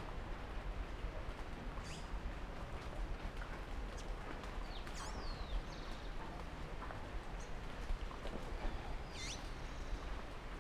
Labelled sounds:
Blue-grey Tanager (Thraupis episcopus)
- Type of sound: song